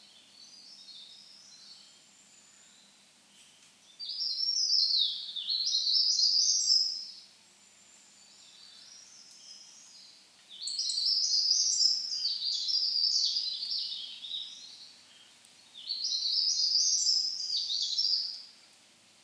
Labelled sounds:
Mountain Leaf Warbler (Phylloscopus trivirgatus)
- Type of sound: song